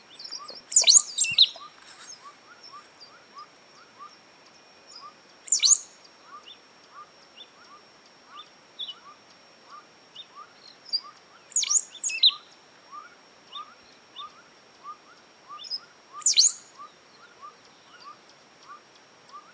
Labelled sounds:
Serra Finch (Embernagra longicauda)
- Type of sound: song
- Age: adult
- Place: Botumirim, Minas Gerais, Brazil
- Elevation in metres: 950
- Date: 2020-01-13 6:55